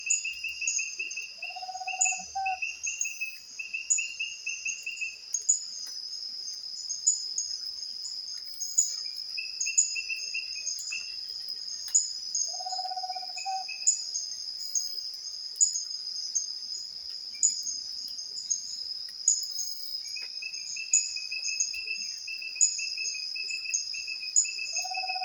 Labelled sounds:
Tropical Screech Owl (Megascops choliba)
- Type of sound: song
- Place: El Valle de Antón, Coclé Province, Panama
- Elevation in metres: 600
- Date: 2022-07-12 18:50
- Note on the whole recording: This owl sang for several minutes. I cut out the 'clean" 1-minute section without a frog singing and uploaded it as XC737197 with an A quality rating (I rated this one as a B)